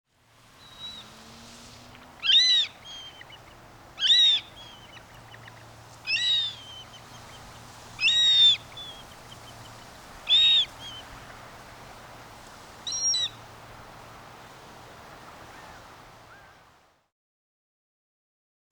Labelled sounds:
Western Marsh Harrier (Circus aeruginosus)
- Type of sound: alarm call
- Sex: male
- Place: Saintes-Maries-de-la-Mer, Bouches-du-Rhone, Provence-Alpes-Côte d'Azur, France
- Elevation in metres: 0
- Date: 1993-12-14 16:30